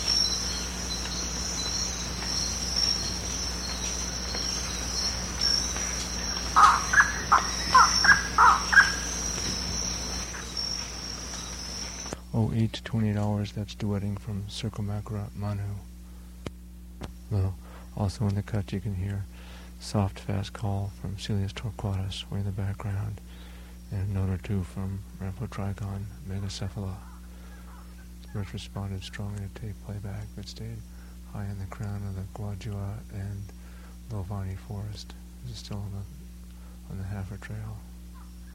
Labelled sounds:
Manu Antbird (Cercomacra manu)
- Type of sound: song